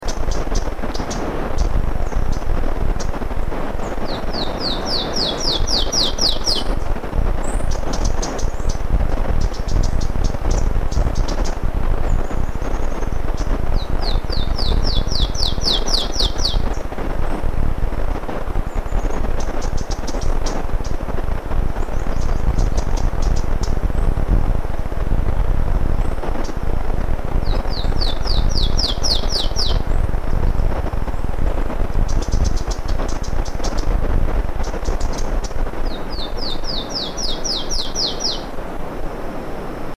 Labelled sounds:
Cuzco Warbler (Myiothlypis chrysogaster)
- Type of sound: call, song
- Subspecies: chrysogaster
- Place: Quita Calzones, Manu Road, Cusco, Peru
- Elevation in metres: 1100
- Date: 2004-12-28 7:50
- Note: 10 mins after playback